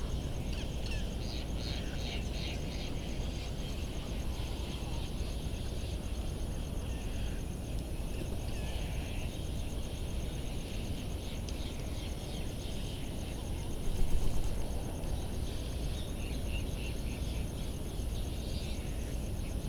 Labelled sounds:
Bonin Petrel (Pterodroma hypoleuca)